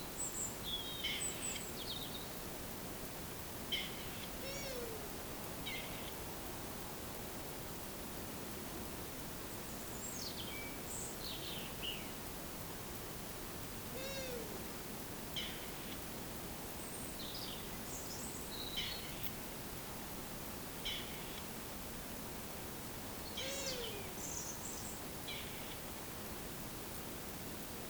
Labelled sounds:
Grey Partridge (Perdix perdix)